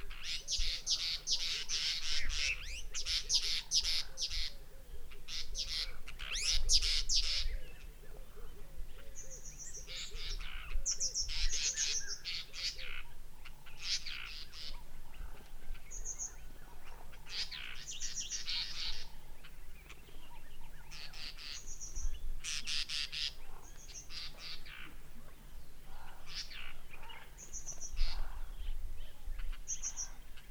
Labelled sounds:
Southern Black Tit (Melaniparus niger)
- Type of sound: call